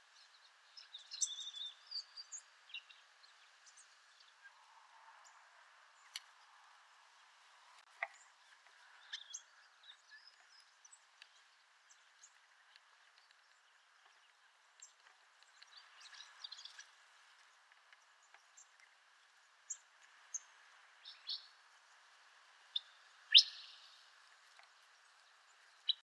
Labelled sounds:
Dickcissel (Spiza americana)
- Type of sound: call